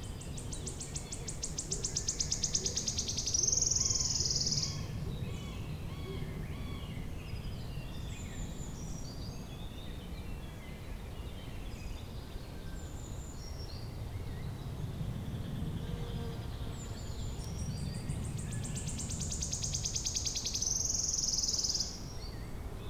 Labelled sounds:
Wood Warbler (Phylloscopus sibilatrix)
- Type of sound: song